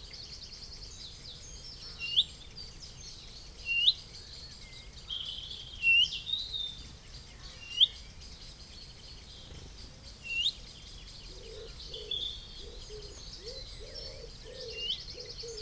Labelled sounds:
Willow Warbler (Phylloscopus trochilus)